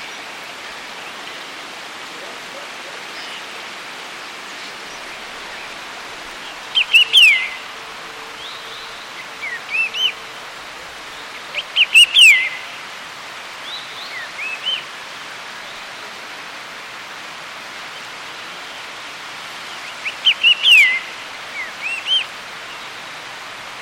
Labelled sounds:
Brown-cheeked Laughingthrush (Trochalopteron henrici)